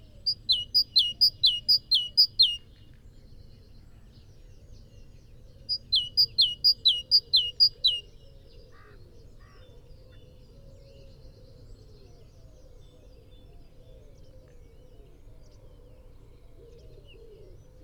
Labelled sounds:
Great Tit (Parus major)
- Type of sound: song